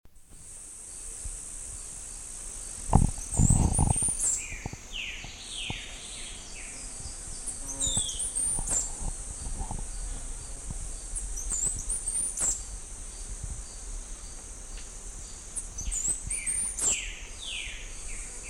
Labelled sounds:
Black-headed Brushfinch (Arremon atricapillus)
- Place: Estación La Pradera (parte alta), Colombia
- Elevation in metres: 1450
- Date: 2001-07-21